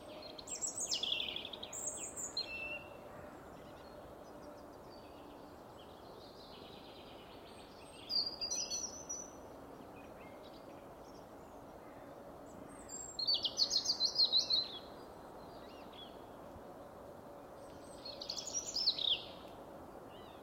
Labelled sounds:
European Robin (Erithacus rubecula)
- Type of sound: song